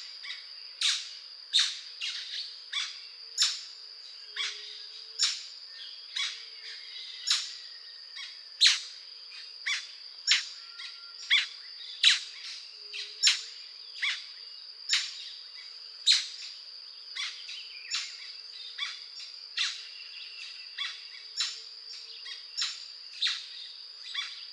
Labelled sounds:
Black-headed Saltator (Saltator atriceps)
- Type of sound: call